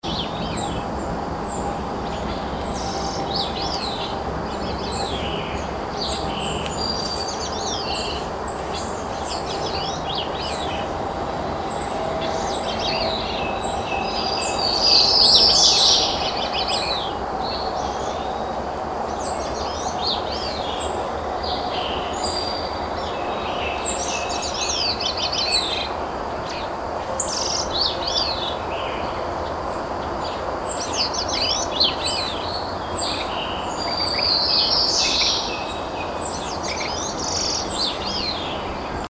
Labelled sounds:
Grey-cheeked Thrush (Catharus minimus)
- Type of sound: song
- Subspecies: aliciae
- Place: Cove Lake State Park, Caryville, Tenessee, United States
- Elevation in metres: 300
- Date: 2012-05-16